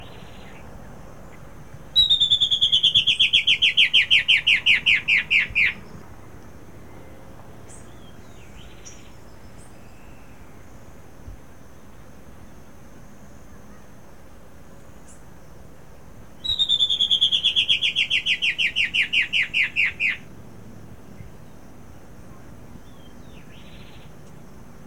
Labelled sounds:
White-bellied Antbird (Myrmeciza longipes)
- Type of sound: song
- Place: Morrocoy NP, Falcon, Venezuela
- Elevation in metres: 0
- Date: 1997-02-10 07:00
- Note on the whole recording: ID certainty 100%. (Archiv. tape 53 side A track 11 seq. A)